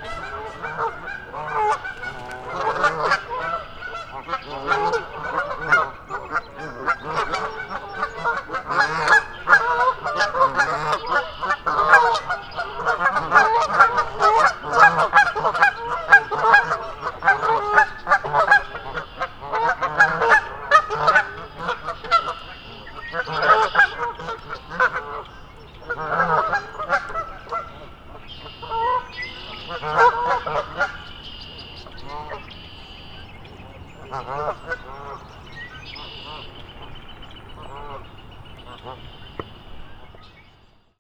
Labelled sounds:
Canada Goose (Branta canadensis)
- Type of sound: call